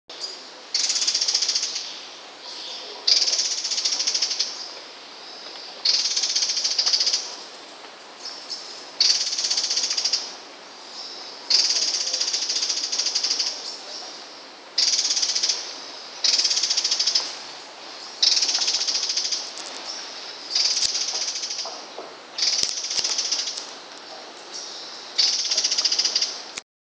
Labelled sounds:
Grey-breasted Wood Wren (Henicorhina leucophrys)
- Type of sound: call
- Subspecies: collina
- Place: Parque del Este. Montes de Oca, San José, Costa Rica
- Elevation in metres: 1400
- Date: 2015-09-10 12:30